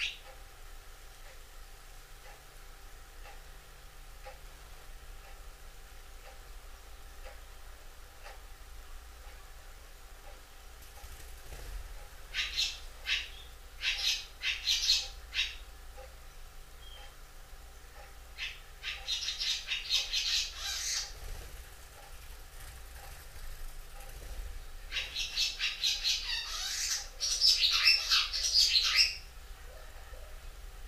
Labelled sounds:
Barn Swallow (Hirundo rustica)